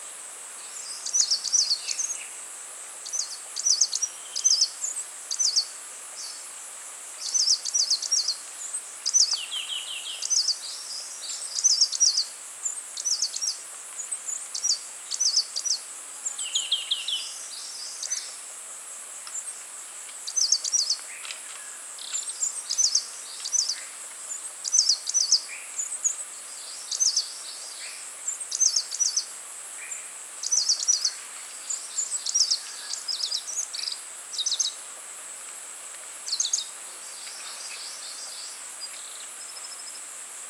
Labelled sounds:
Fire-capped Tit (Cephalopyrus flammiceps)